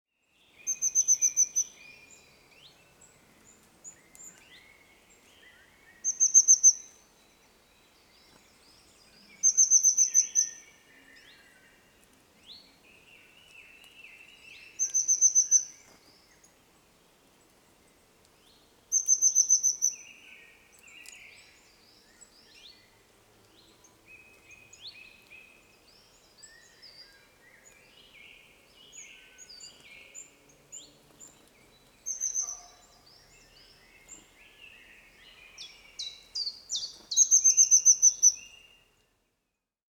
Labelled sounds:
European Crested Tit (Lophophanes cristatus)
- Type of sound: call
- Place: Belvis, Aude, Occitanie, France
- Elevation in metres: 1000
- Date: 2023-04-10 11:50
- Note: High-pass filtered. dcr302 + stereo clippy em172